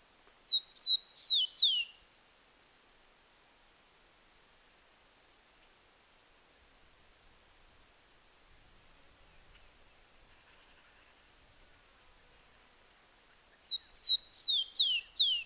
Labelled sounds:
Rufous-collared Sparrow (Zonotrichia capensis)
- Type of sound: song